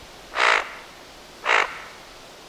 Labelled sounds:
Eurasian Wigeon (Mareca penelope)
- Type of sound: alarm call
- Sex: female
- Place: Inari, Pohjois-Lappi, Lapland, Finland
- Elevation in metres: 130
- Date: 2015-07-12 08:30
- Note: Female with pullus